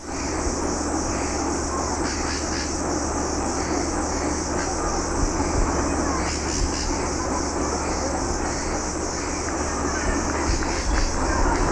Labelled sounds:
White-crowned Robin-Chat (Cossypha albicapillus)
- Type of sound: call
- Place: Jangjangbureh Camp, Gambia
- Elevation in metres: 7
- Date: 1995-11-22